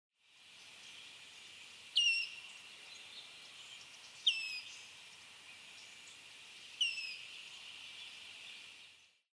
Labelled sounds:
Say's Phoebe (Sayornis saya)
- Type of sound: call
- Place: Poggi Creek greenbelt (park on Main Street) Chula Vista, San Diego County, California, United States
- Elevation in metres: 30
- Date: 2012-12-08 10:29